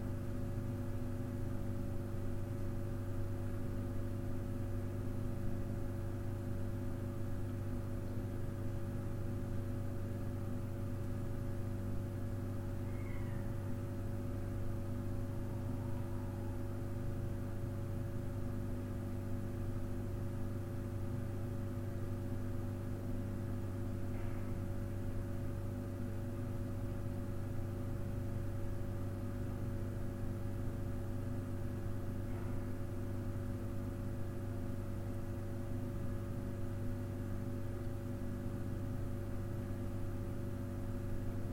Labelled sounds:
Tawny Owl (Strix aluco)
- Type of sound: call